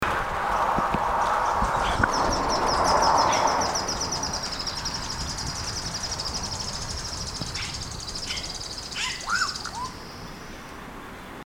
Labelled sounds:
Pink-legged Graveteiro (Acrobatornis fonsecai)
- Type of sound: song
- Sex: female, male
- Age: adult
- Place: Itacaré, Bahia, Brazil
- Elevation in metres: 100
- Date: 2022-09-17 15:00